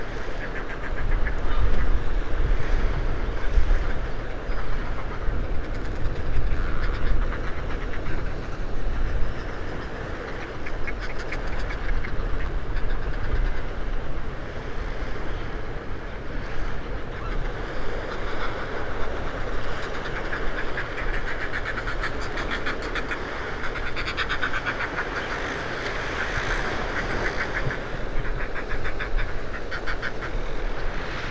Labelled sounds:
Northern Fulmar (Fulmarus glacialis)
- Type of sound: call
- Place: Tory Island, County Donegal, County Donegal, Ireland
- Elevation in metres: 10
- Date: 2021-06-06 13:00